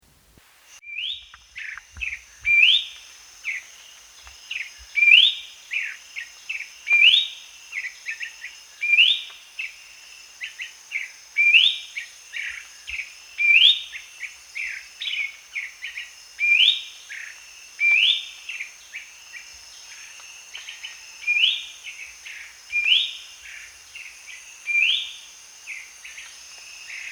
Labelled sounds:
Ferruginous Babbler (Pellorneum bicolor)
- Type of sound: song
- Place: Danum Valley, Sabah, Borneo, Malaysia
- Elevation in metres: 240
- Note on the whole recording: calls of second bird audible